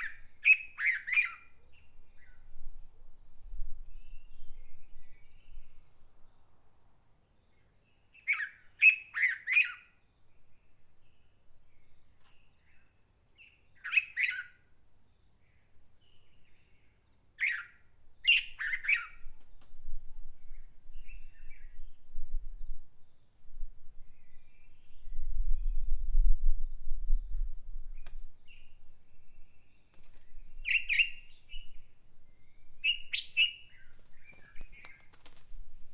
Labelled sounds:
White-spectacled Bulbul (Pycnonotus xanthopygos)
- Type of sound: song